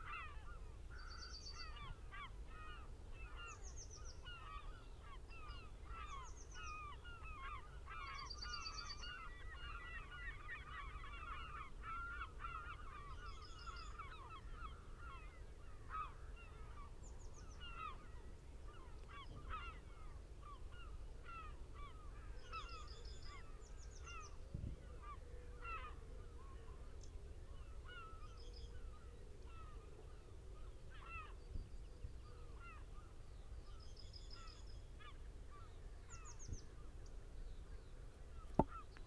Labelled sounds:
European Herring Gull (Larus argentatus)